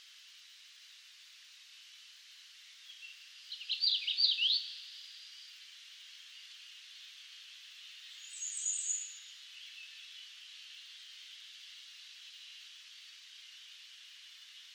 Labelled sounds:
Magnolia Warbler (Setophaga magnolia)
- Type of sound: song